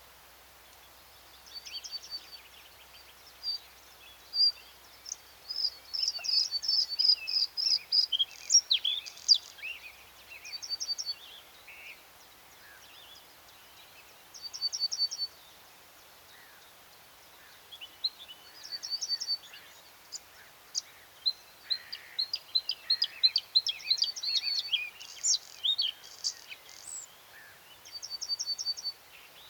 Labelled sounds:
Bluethroat (Luscinia svecica)
- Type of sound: song